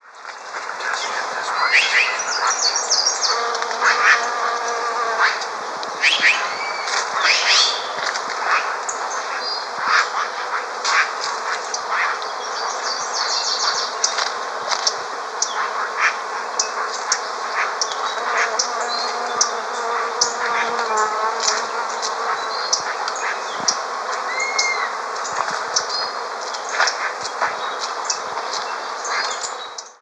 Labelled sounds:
Transvolcanic Jay (Aphelocoma ultramarina)
- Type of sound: call
- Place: Volcan de Fuego, E slope, Jalisco, Mexico
- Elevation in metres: 2100
- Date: 1997-02-19 8:00